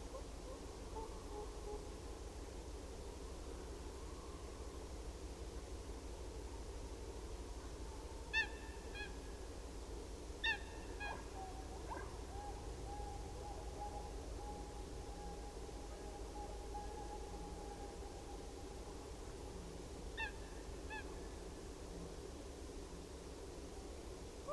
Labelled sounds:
Eurasian Coot (Fulica atra)
- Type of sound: flight call